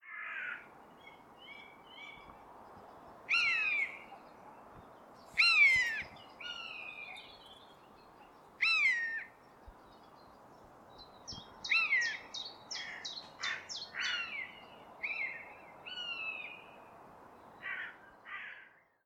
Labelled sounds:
Common Buzzard (Buteo buteo)
- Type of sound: flight call
- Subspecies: buteo
- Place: Mount Desert, Cork, County Cork, Ireland
- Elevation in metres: 40
- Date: 2021-04-03 14:18